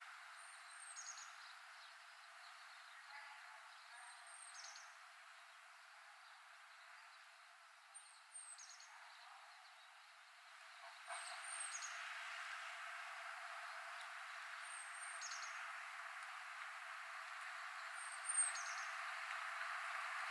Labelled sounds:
Eurasian Blue Tit (Cyanistes caeruleus)
- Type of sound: call
- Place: Bobingen / Schwettinger -in Bayern, Germany
- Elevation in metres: 516
- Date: 2021-02-12